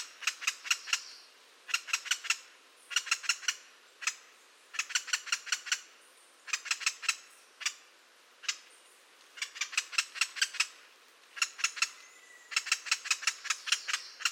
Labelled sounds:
Rufous-and-white Wren (Thryophilus rufalbus)